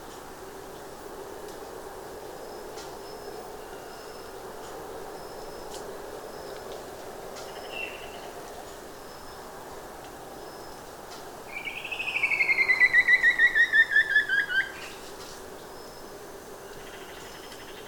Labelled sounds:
Ivory-billed Woodcreeper (Xiphorhynchus flavigaster)
- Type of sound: song